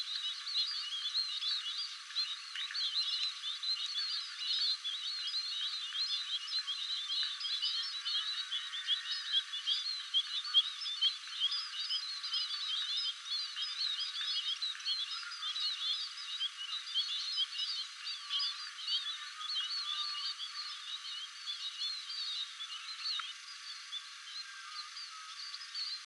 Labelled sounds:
White-headed Munia (Lonchura maja)